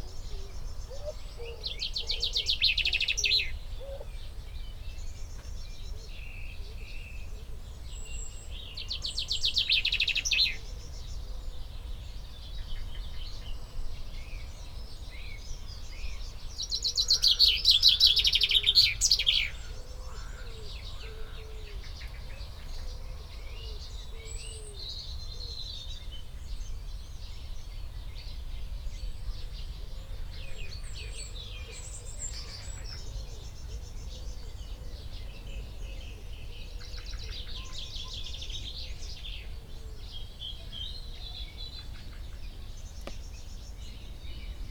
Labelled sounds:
Common Chaffinch (Fringilla coelebs)